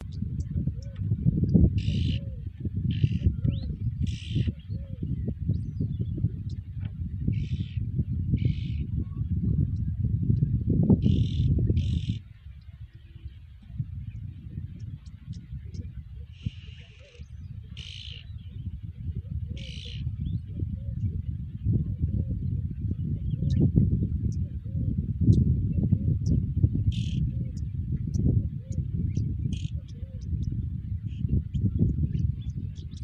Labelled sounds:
Red-billed Oxpecker (Buphagus erythrorynchus)
- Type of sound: call
- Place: Engikaret Lark plains, Arusha, Tanzania
- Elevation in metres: 1400
- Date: 2022-10-05 10:30